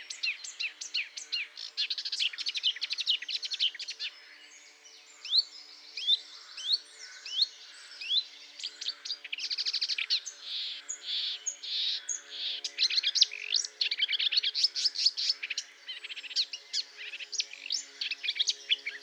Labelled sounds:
Marsh Warbler (Acrocephalus palustris)